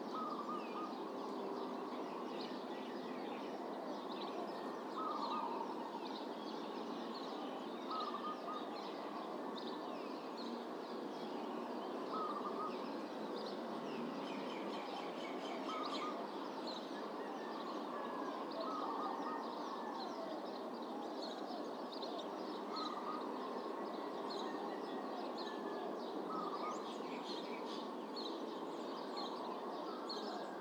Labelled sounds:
Zebra Dove (Geopelia striata)